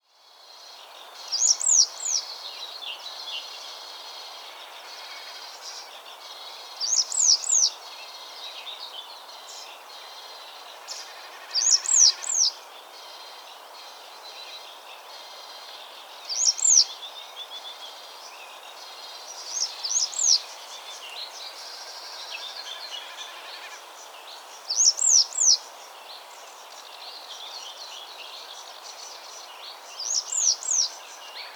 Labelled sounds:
Western Yellow Wagtail (Motacilla flava)
- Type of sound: song
- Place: Viikki-Vanhankaupunginlahti, Helsinki, Uusimaa, Finland
- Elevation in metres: 0
- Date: 2021-05-31 07:30